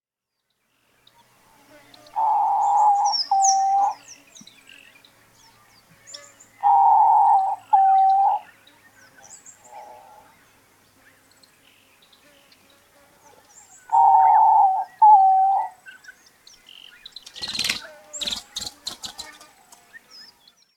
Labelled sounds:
Diamond Dove (Geopelia cuneata)
- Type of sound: call
- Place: Bowra Station, near Cunnamulla, Queensland, Australia
- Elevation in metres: 200
- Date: 2015-10-14 10:00